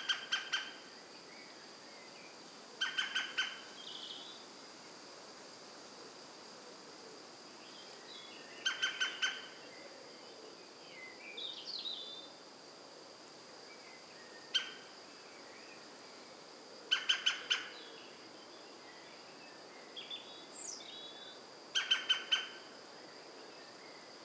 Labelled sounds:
European Green Woodpecker (Picus viridis)
- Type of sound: call